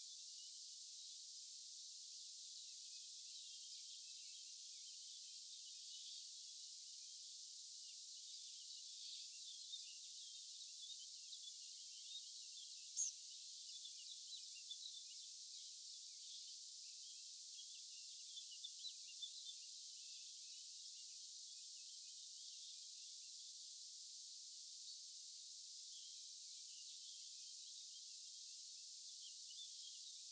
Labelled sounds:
Tree Pipit (Anthus trivialis)
- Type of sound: flight call